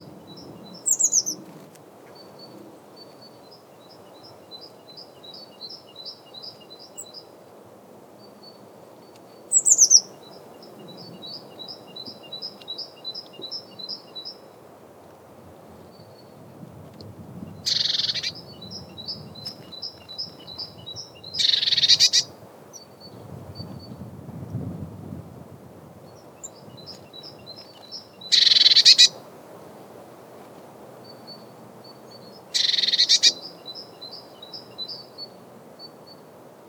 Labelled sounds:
Great Tit (Parus major)
- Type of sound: alarm call
- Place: Augsburg, Bavarian Swabia, Bavaria, Germany
- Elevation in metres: 500
- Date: 2013-02-03 09:30